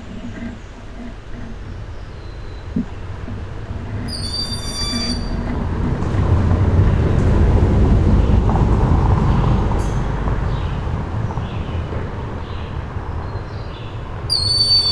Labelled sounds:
Broad-winged Hawk (Buteo platypterus)